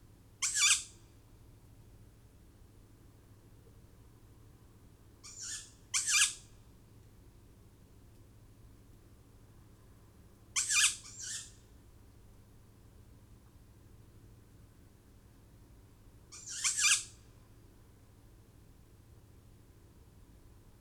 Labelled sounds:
Tawny Owl (Strix aluco)
- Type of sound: begging call